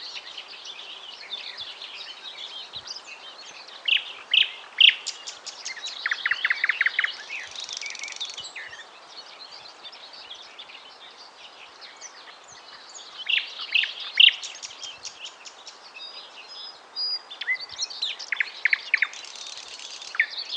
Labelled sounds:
Thrush Nightingale (Luscinia luscinia)
- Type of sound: song